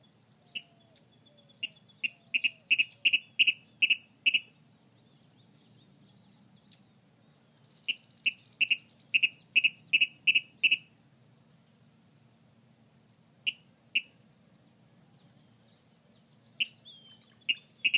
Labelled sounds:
Virginia Rail (Rallus limicola)
- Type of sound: call